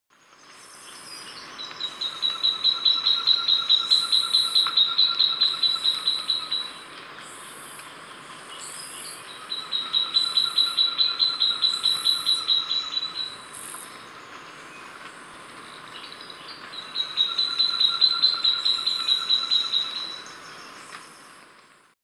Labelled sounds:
Sepia-brown Wren (Cinnycerthia olivascens)
- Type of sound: duet
- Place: Esmeraldas: El Cristal Alto, Río Pachamama valley, Ecuador
- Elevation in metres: 1250